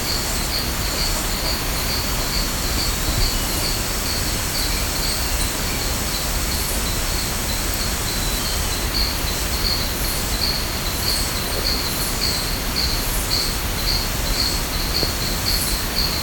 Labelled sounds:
Madagascar Blue Pigeon (Alectroenas madagascariensis)
- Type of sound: song